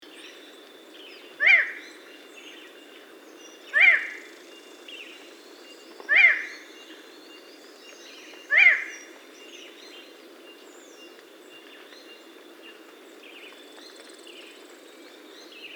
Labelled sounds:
Hooded Tinamou (Nothocercus nigrocapillus)
- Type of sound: song
- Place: Abra Maruncunca, Puno, Peru
- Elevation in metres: 2050
- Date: 2009-11-08 06:10